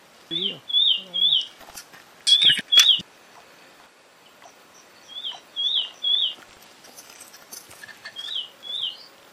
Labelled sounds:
Grey-eyed Greenlet (Hylophilus amaurocephalus)
- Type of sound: song
- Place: Sítio Pau Preto, Potengi-CE, Ceará, Brazil
- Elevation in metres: 550
- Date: 2019-01-06 15:46